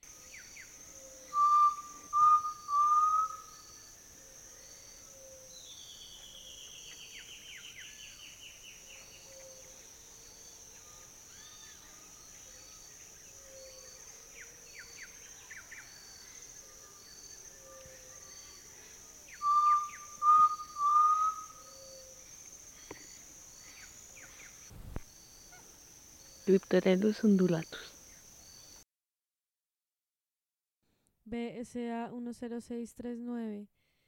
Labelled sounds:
Undulated Tinamou (Crypturellus undulatus)
- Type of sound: song
- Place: Meta, Puerto López, Hacienda Mozambique, Colombia
- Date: 1991-01-03